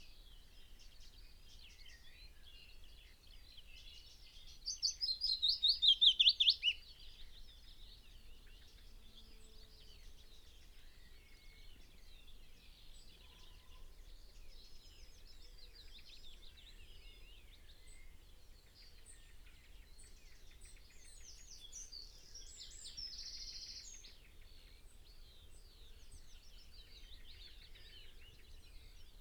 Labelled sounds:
Willow Warbler (Phylloscopus trochilus)
- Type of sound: song